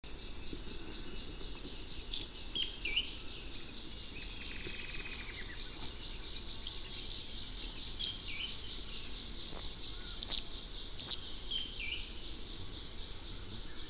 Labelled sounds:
Yellow-olive Flatbill (Tolmomyias sulphurescens)
- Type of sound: call, song
- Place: Boa Nova, BA - wet forest, Brazil
- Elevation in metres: 700
- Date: 2001-11-08 05:34